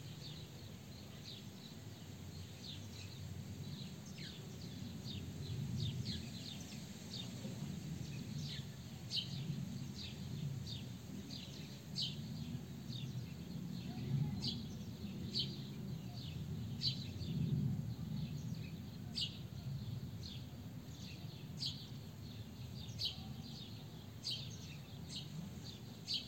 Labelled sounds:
House Sparrow (Passer domesticus)
- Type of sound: song
- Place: Cuenca Alta del Manzanares (near Soto del Real), Madrid, Comunidad de Madrid, Spain
- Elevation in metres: 950
- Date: 2020-05-02 17:00